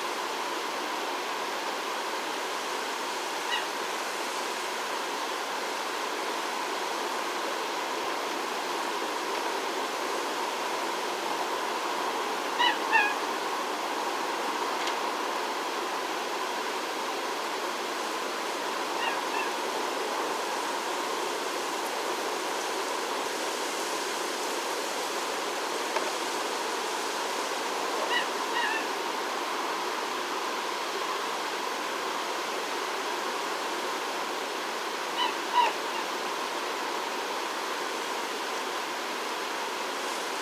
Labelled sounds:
Eurasian Coot (Fulica atra)
- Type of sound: nocturnal flight call